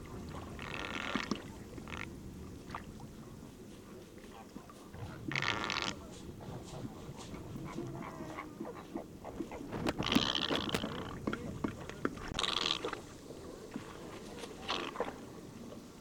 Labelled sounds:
Great Egret (Ardea alba)
- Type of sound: call, flight call
- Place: Arrondissement d'Arles (near Saintes-Maries-de-la-Mer), Bouches-du-Rhone, Provence-Alpes-Côte d'Azur, France
- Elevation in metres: 0
- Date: 2022-09-04 15:00